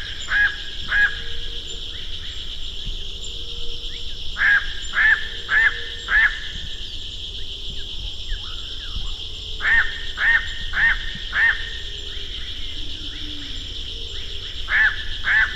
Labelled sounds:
Andaman Crake (Rallina canningi)
- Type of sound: call